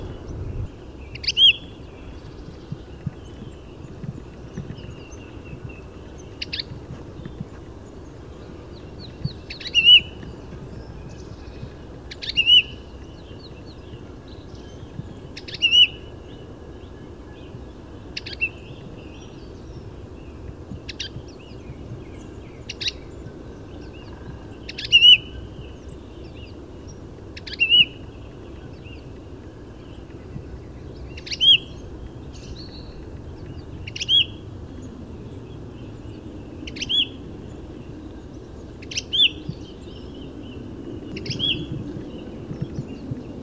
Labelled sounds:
Woodlark (Lullula arborea)
- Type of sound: call
- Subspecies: arborea
- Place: Baarn, Baarn, Utrecht, Netherlands
- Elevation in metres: 0
- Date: 2021-03-21 08:50